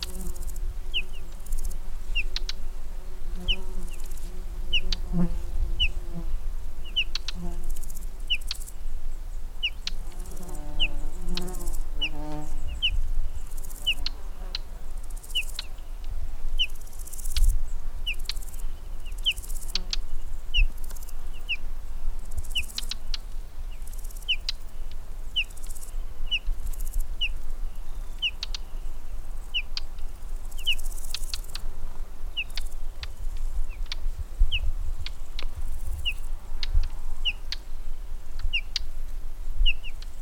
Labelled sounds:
Whinchat (Saxicola rubetra)
- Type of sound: alarm call